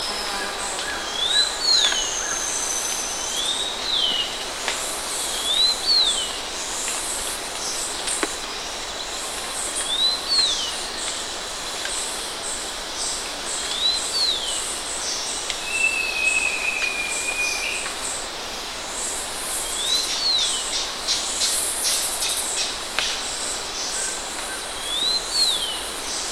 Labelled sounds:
Tepui Vireo (Vireo sclateri)
- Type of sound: song
- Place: Upper escalera, Bolivar, Venezuela
- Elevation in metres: 1000
- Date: 2002-08-01 05:45
- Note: ID certainty 100%. (Archiv. tape 157 side A track 11 seq. A)